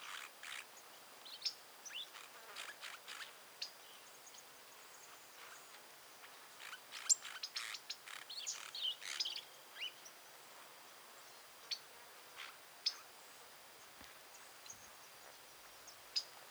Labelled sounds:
Lark Sparrow (Chondestes grammacus)
- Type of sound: song